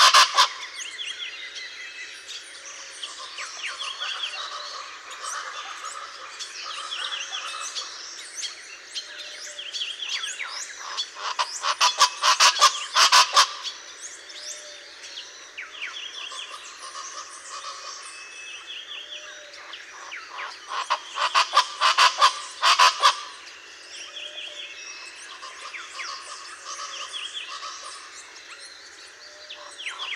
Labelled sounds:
Little Chachalaca (Ortalis motmot)
- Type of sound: song